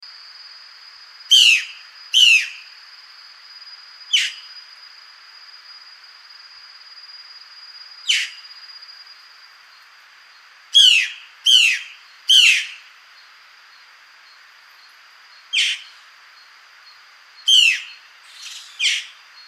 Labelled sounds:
Violaceous Jay (Cyanocorax violaceus)
- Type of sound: call
- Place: Rio Barragan, Barinitas, Venezuela
- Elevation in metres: 460
- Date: 2009-02-17